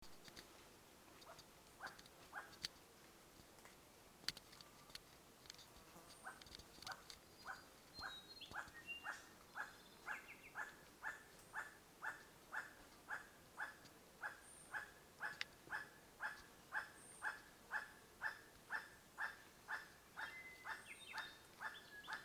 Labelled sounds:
Emerald Toucanet (Aulacorhynchus prasinus)
- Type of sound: call
- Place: Chelemha Private Reserve, Alta Verapaz, Guatemala
- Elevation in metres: 2300
- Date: 2015-03-19 08:45
- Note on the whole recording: The toucanet was foraging in cloud forest canopy